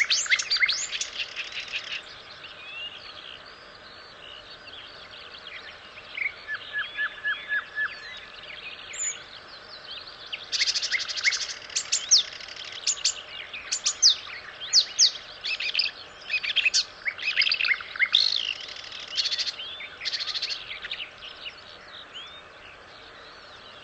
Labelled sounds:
Marsh Warbler (Acrocephalus palustris)
- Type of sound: song